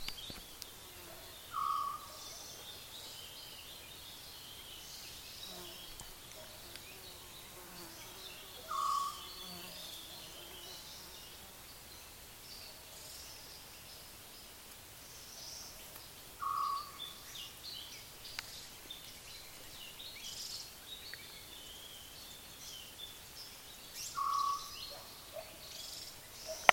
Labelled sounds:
Annobon Scops Owl (Otus feae)
- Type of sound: call
- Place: Near Pico Lago Annobon Island, Equatorial Guinea
- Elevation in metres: 350
- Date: 2016-10-22 18:30